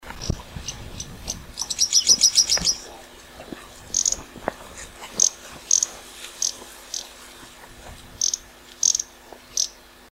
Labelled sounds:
Ward's Flycatcher (Pseudobias wardi)
- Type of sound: song
- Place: Andasibe, Perinet, Toamasina, Madagascar
- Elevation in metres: 950
- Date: 2013-11-05 10:30